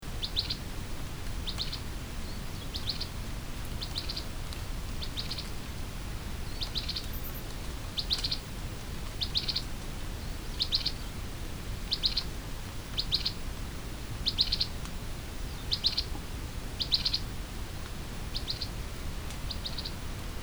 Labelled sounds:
White-throated Tyrannulet (Mecocerculus leucophrys)
- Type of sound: dawn song
- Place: Bosque Paja Blanca, Chotas, Cajamarca, Peru
- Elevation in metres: 3000
- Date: 2008-08-06 6:00